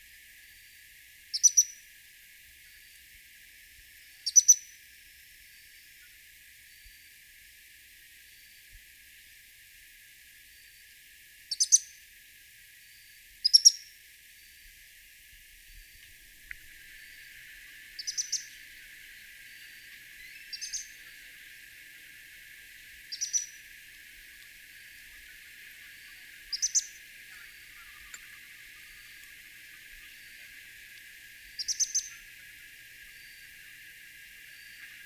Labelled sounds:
Ferruginous Pygmy Owl (Glaucidium brasilianum)
- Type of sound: call
- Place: Pirenópolis, Goiás, Brazil
- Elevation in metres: 800
- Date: 2013-09-11 21:00
- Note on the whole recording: Bird active near day time shelter in urban area. Lower frequency cut off (0-1200kHz)